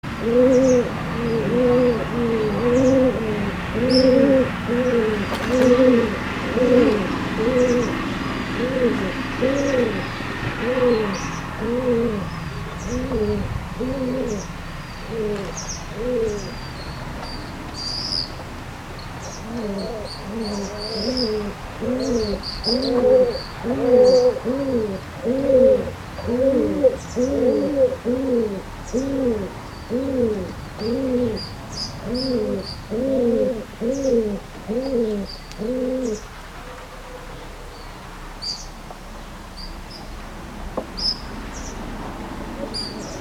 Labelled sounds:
Rock Dove (Columba livia)
- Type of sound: call, song
- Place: Kozlovskiy rayon, Chuvashia, Russian Federation
- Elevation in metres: 50
- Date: 2015-07-18 10:30